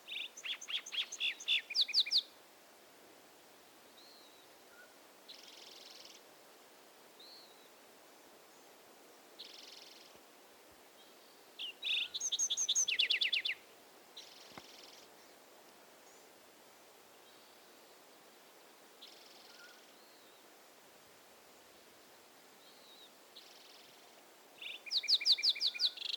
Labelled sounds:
Lark Sparrow (Chondestes grammacus)
- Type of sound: song